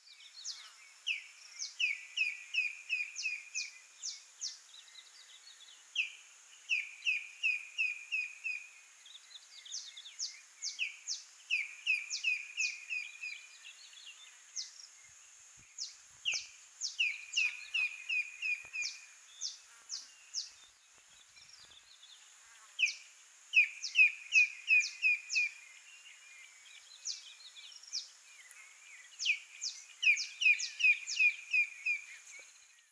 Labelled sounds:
Blue-breasted Kingfisher (Halcyon malimbica)
- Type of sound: song
- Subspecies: forbesi
- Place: Shai Hills Reserve (south), Greater Accra Region, Ghana
- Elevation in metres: 80
- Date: 2018-06-03 10:15
- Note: Prominent sunbird is probably Splendid Sunbird